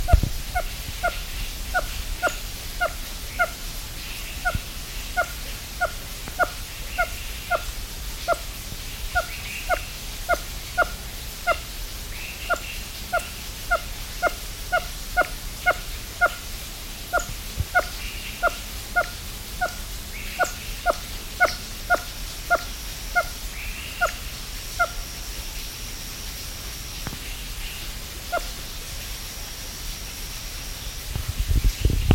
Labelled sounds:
Swinhoe's Pheasant (Lophura swinhoii)
- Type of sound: call
- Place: 坪林大粗坑, Taiwan
- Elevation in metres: 600
- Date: 2022-11-14 07:05